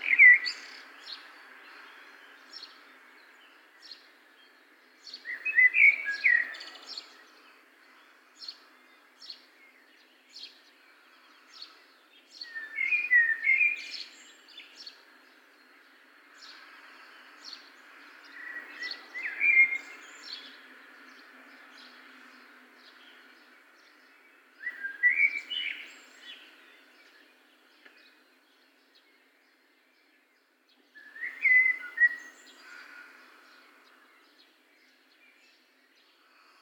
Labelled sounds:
Common Blackbird (Turdus merula)
- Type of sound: song